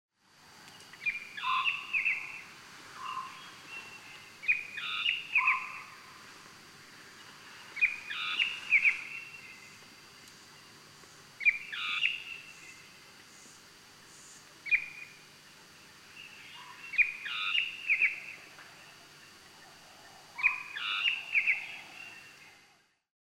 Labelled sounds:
Fork-tailed Drongo (Dicrurus adsimilis)